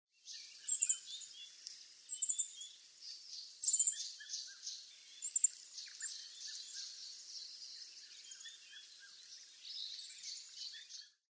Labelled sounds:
Pink-throated Twinspot (Hypargos margaritatus)
- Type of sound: call
- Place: Mkhuze Game Reserve, Kwazulu-Natal, South Africa
- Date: 2014-11-04 08:00
- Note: A small group with males and females